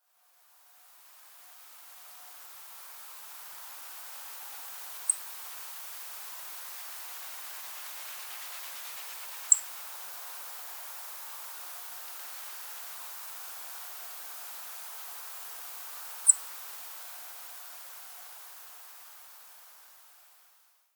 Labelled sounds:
Song Thrush (Turdus philomelos)
- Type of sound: flight call, nocturnal flight call
- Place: Arnhem, Arnhem, Gelderland, Netherlands
- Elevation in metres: 10
- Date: 2019-10-03 03:37